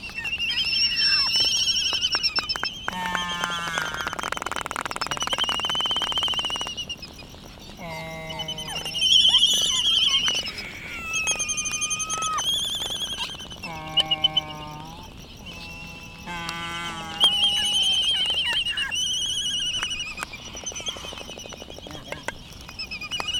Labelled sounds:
Laysan Albatross (Phoebastria immutabilis)